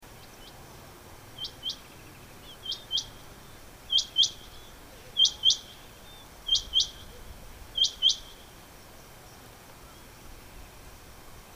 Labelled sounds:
Rain Quail (Coturnix coromandelica)
- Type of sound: song
- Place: Bagan, Myanmar
- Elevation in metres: 125
- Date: 2011-01-12 10:00